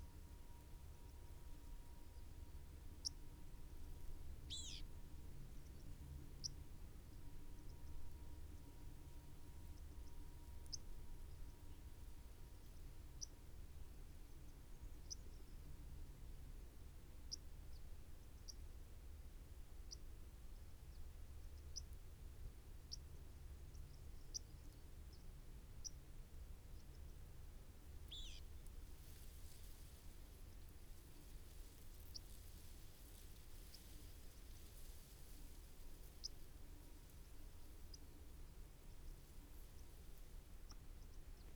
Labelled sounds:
Corn Bunting (Emberiza calandra)
- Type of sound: call